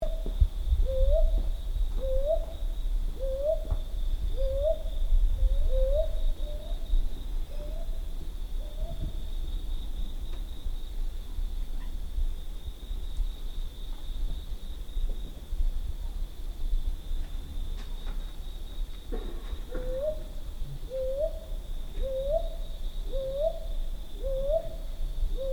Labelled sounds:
Brown Hawk-Owl (Ninox scutulata)
- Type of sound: song
- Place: Nameri National Park, Assam, India
- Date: 2009-02-07